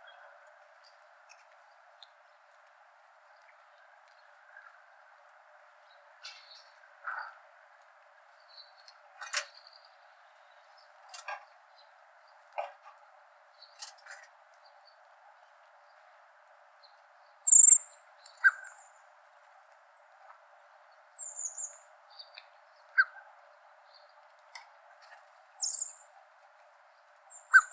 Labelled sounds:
Common Blackbird (Turdus merula)